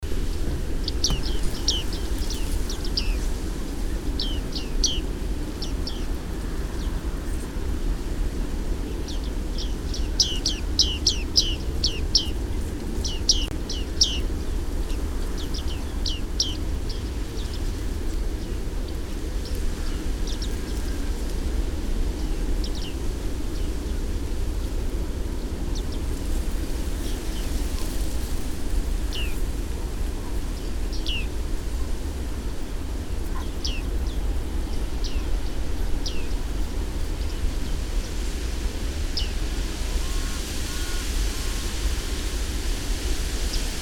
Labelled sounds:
Bearded Reedling (Panurus biarmicus)
- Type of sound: call
- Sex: female, male
- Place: Suffolk Coastal District (near Saxmundham), Suffolk, England, United Kingdom
- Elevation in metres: 0
- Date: 2012-09-11 07:10
- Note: Bearded reedling soundscape ... parabolic reflector ... near Walberswick mill